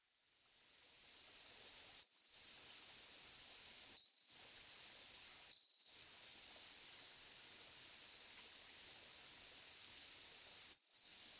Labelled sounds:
Pygmy Cupwing (Pnoepyga pusilla)
- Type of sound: song
- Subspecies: rufa
- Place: Gunung Halimun NP, West Java, Indonesia
- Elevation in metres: 1300
- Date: 2015-02-23 07:00